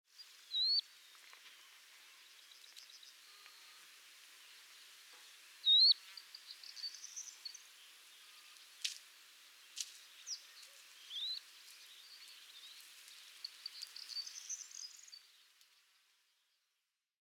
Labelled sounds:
Crested Lark (Galerida cristata)
- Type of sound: call
- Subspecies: cristata
- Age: adult
- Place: Gmina Budzyń (near Budzyń), chodzieski, Wielkopolskie, Poland
- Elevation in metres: 80
- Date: 2021-07-15 16:00